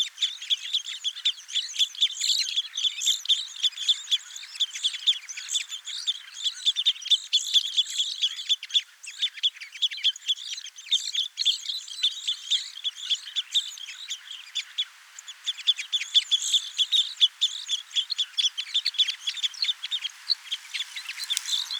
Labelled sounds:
Parrot Crossbill (Loxia pytyopsittacus)